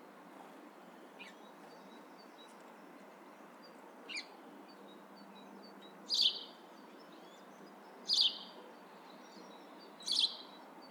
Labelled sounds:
House Sparrow (Passer domesticus)
- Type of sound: call